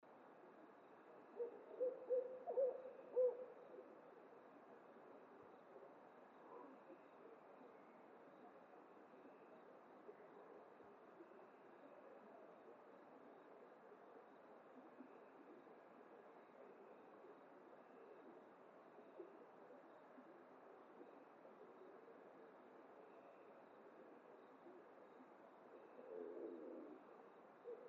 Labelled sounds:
Fulvous Owl (Strix fulvescens)
- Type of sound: song
- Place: Campamento El Triunfo, Chiapas, Mexico
- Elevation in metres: 1900
- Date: 2015-03-24 00:52
- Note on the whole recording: probably one of the same territories as recorded before